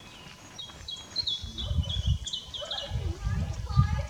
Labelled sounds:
Flame Robin (Petroica phoenicea)
- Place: Cotter River, Australian Capital Territory, Australia
- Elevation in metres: 1300
- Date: 2020-10-02 11:11